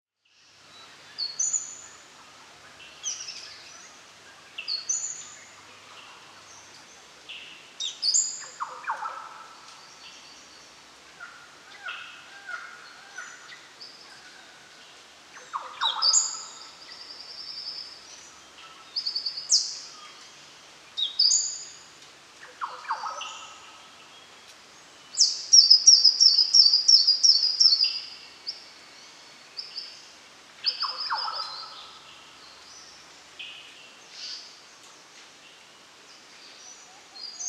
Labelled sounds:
Mistletoebird (Dicaeum hirundinaceum)
- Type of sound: call
- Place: Twin Bridges (near Rossville), Cook Shire, Queensland, Australia
- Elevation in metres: 200
- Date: 2018-09-05 09:00